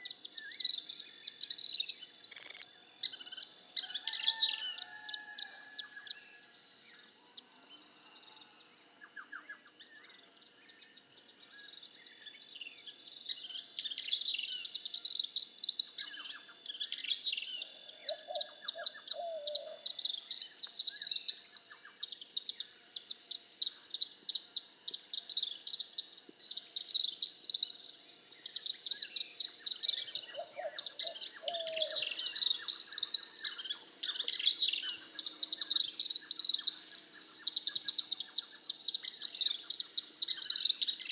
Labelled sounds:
Thick-billed Kingbird (Tyrannus crassirostris)
- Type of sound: dawn song